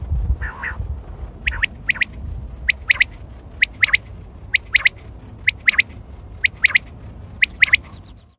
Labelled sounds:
Common Quail (Coturnix coturnix)
- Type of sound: song
- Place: Selva di Progno (near Pagani), Province of Verona, Veneto, Italy
- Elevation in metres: 1200
- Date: 2023-06-18 13:30